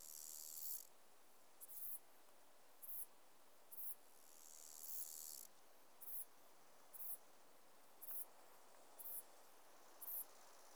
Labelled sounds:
Ephippiger diurnus
- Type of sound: calling song